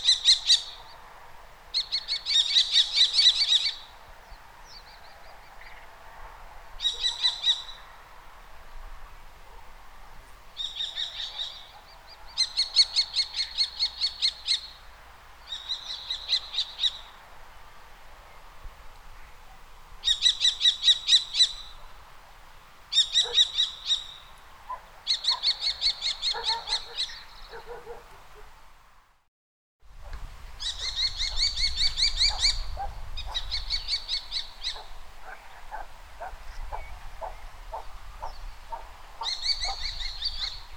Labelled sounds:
Common Kestrel (Falco tinnunculus)
- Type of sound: alarm call